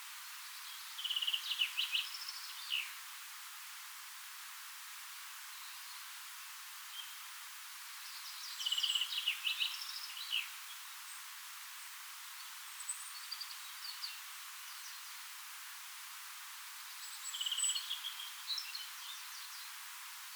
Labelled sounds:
Common Chaffinch (Fringilla coelebs)
- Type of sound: song